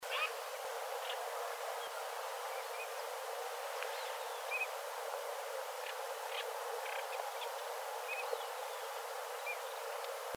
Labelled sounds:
Andean Teal (Anas andium)
- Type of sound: song
- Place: Parque Nacional Natural Chingaza, Cundinamarca, Colombia
- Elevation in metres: 3200
- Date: 2011-12-30 08:00